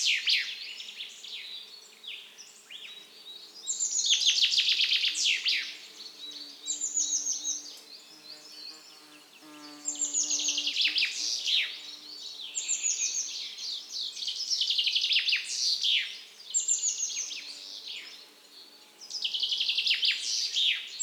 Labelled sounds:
Common Chaffinch (Fringilla coelebs)
- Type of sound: song